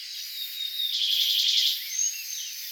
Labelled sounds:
Cinnamon Bracken Warbler (Bradypterus cinnamomeus)
- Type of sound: song
- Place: Vikongwa camp and general area, Ndundulu, Udzungwa Mts, Tanzania
- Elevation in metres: 1385
- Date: 2018-11-02 08:43